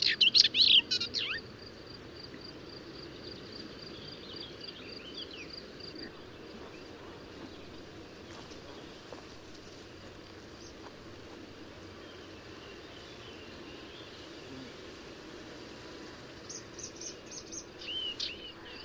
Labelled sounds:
Melodious Warbler (Hippolais polyglotta)
- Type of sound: song